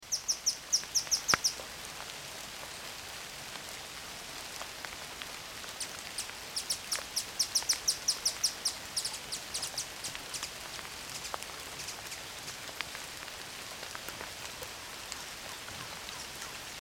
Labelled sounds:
Rufous-tailed Hummingbird (Amazilia tzacatl)
- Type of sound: call
- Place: Cerro Gaital, Anton, Cocle, Panama
- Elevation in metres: 830
- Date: 2012-10-20
- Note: recorded on El Convento Trail